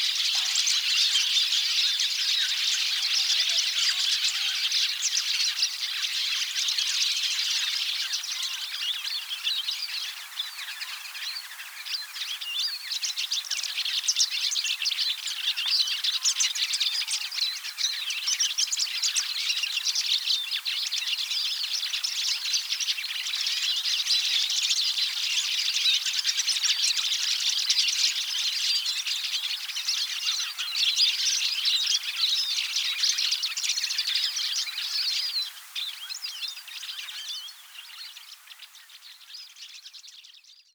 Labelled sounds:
Black-chinned Siskin (Spinus barbatus)
- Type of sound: call